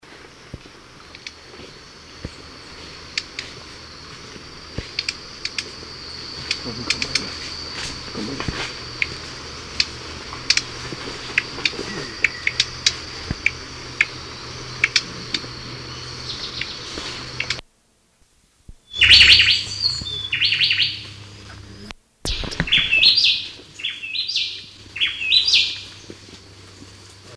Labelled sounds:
Bay Wren (Cantorchilus nigricapillus)
- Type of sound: song
- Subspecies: nigricapillus
- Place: El Oro: Reserva Buenaventura 9 km WNW Piñas, Ecuador
- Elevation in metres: 900
- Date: 1992-08-28 12:25